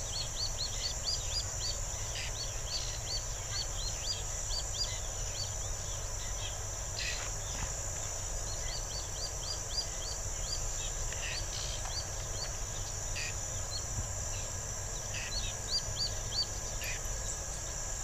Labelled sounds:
Little Grebe (Tachybaptus ruficollis)
- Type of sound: begging call